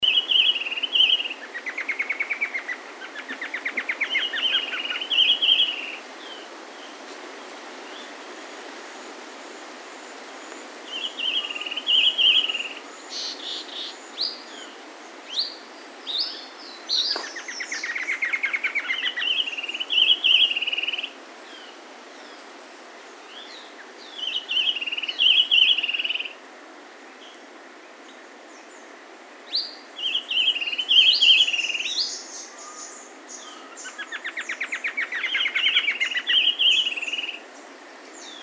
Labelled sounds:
Ashy-headed Greenlet (Hylophilus pectoralis)
- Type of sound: song
- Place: 10 km S Pocone on Transpantaneira, Mato Grosso, Brazil
- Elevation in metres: 115
- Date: 2011-02-23 08:25
- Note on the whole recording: Natural song of a bird about 5-12m up in short-stature semi-evergreen woodland